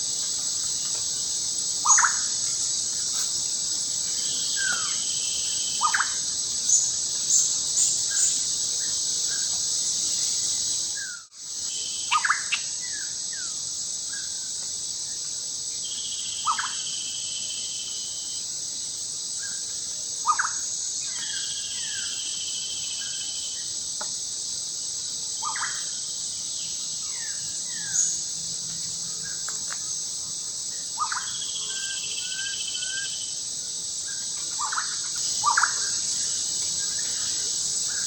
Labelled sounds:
Black-bellied Wren (Pheugopedius fasciatoventris)
- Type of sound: song